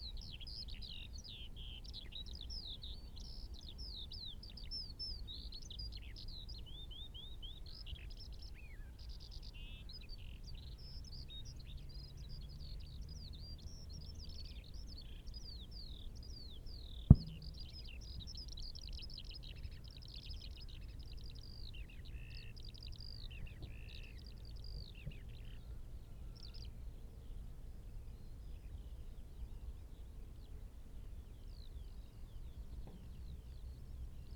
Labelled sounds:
Eurasian Skylark (Alauda arvensis)
- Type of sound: song